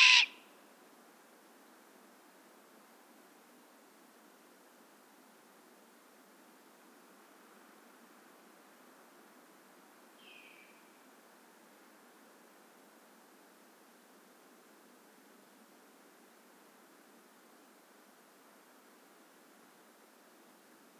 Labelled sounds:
Great Horned Owl (Bubo virginianus)